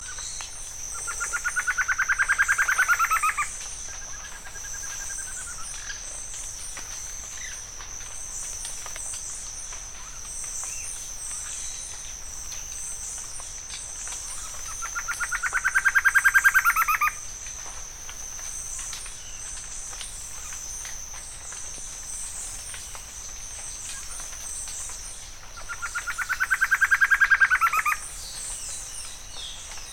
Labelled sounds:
Amazonian Antshrike (Thamnophilus amazonicus)
- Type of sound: song
- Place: Junglaven area, Amazonas, Venezuela
- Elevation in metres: 100
- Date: 1993-11-01
- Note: ID certainty 100%. (Archiv. tape 5 side B track 23 seq. A)